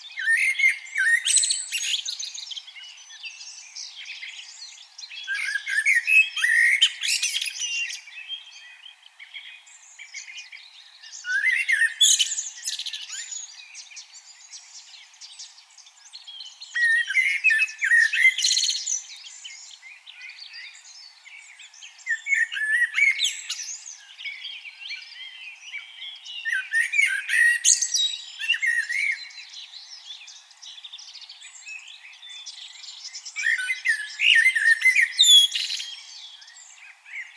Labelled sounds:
Common Blackbird (Turdus merula)
- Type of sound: song